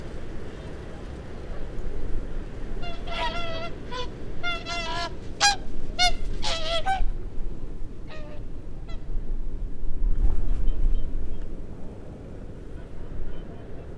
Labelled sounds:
Whooper Swan (Cygnus cygnus)
- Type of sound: call, flight call
- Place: Caerlaverock WWT, Dumfriesshire, Scotland, United Kingdom
- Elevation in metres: 10
- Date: 2022-02-04 15:15